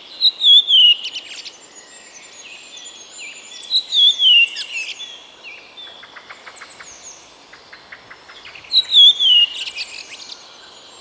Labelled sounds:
Redwing (Turdus iliacus)
- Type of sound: song